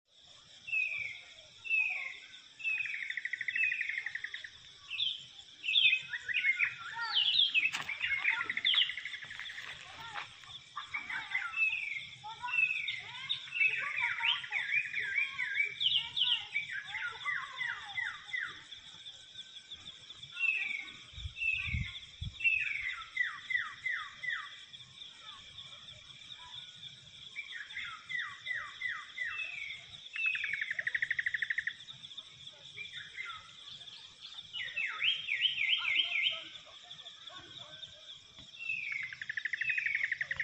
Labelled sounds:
Spotted Palm Thrush (Cichladusa guttata)
- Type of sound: imitation, song
- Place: Mandegee farm, oloitoktok, Kenya
- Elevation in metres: 1500
- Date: 2020-09-20 18:46
- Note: bird mimicking raptors and a squirrel